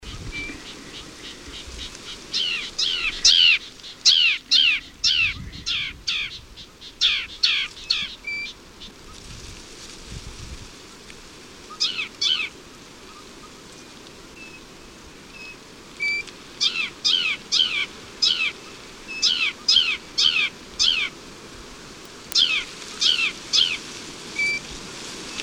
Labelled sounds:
Grass Wren (Cistothorus platensis)
- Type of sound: alarm
- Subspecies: aequatorialis
- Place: Carchi: Páramo El Angel 5 km NE El Angel, Ecuador
- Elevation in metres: 3350
- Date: 1990-11-14